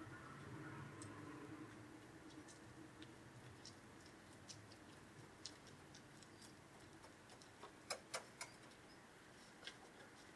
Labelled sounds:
Hooded Crow (Corvus cornix)